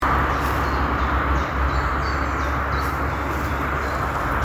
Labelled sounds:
Common Chiffchaff (Phylloscopus collybita)
- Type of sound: song
- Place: Rosenforsvägen (near Eskilstuna), Eskilstuna, Södermanlands län, Sweden
- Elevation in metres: 40
- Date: 2020-06-26 06:55